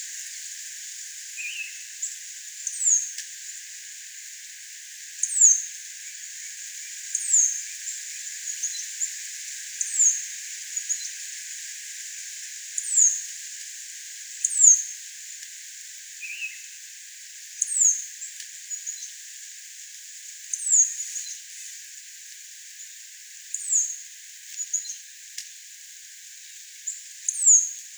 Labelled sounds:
Black-capped Chickadee (Poecile atricapillus)
- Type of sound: call
- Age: adult
- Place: MacCready Reserve, Liberty Township, Jackson County, Michigan, United States
- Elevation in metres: 300
- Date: 2022-03-01 10:38
- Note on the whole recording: Recorded with Samsung S20 phone using Merlin app. Low frequency sounds (<2K) filtered with Raven, amplified with Audacity. The Black-capped Chickadee call is the high pitch psip contact call. The lower pitched warble call heard at 1.5, 16, 39, & 43 seconds is a Tufted Timouse